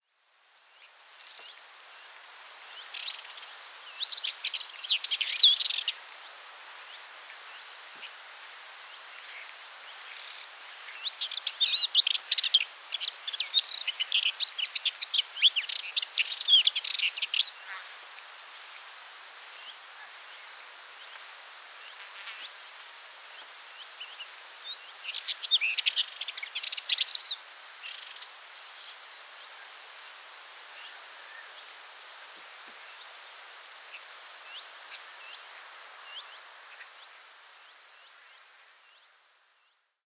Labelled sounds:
Menetries's Warbler (Curruca mystacea)
- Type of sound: song
- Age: adult
- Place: Miankaleh Wildlife Sanctuary, Mazandaran Province, Iran
- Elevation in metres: -20
- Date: 2019-04-24 15:00